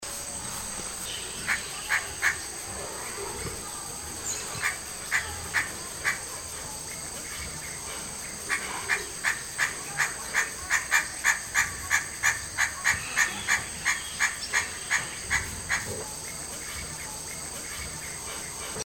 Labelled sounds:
Lettered Aracari (Pteroglossus inscriptus)
- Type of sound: call
- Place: Finca San Jorge, Morelia/Caquetá, Colombia
- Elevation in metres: 240
- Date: 2021-05-08 04:30